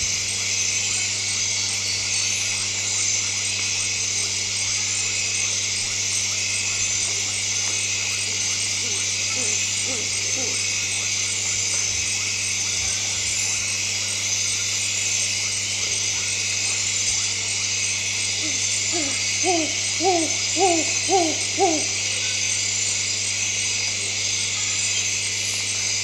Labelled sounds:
Mottled Owl (Strix virgata)
- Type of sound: call